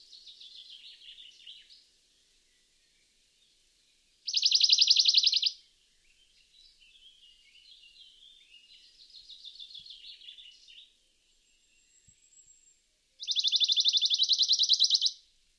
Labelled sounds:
Western Bonelli's Warbler (Phylloscopus bonelli)
- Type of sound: song